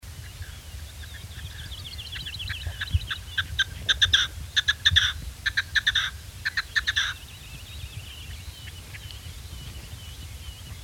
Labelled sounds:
Red-legged Partridge (Alectoris rufa)
- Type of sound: song
- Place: 2.8 km E of Ermita de San Frutos, Hoces del Duratón, Castilla y León, Spain
- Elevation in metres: 1034
- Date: 2014-04-08 06:50
- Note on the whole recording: Song from several birds. Open dry stony country with low herbs